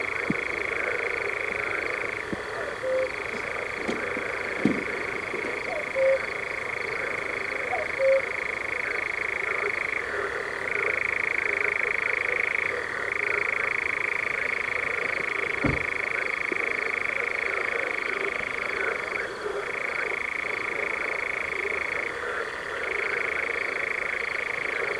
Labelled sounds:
European Nightjar (Caprimulgus europaeus)
- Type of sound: song
- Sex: male
- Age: adult
- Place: Bautzen (near Elsterheide), Saxony, Germany
- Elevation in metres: 120
- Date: 2023-05-28 22:00
- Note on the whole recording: AUDACITY : extrait d'un long rush